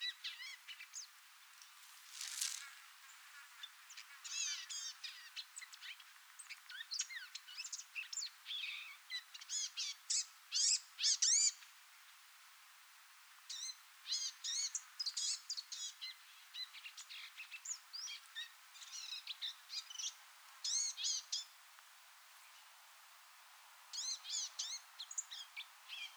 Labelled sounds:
Blue-grey Gnatcatcher (Polioptila caerulea)